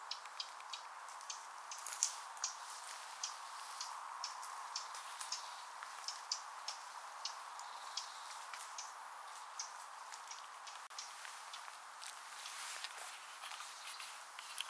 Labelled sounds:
Dusky Warbler (Phylloscopus fuscatus)
- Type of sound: call
- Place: Bewbush, West Sussex, England, United Kingdom
- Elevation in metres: 80
- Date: 2020-10-25 13:00
- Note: Bird calling and showing occasionally in scrub between playing fields and building site